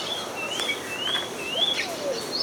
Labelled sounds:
Scrub Greenlet (Hylophilus flavipes)
- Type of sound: song
- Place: Radisson Summit Hotel, Panamá, Panama
- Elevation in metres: 110
- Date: 2018-03-25 07:00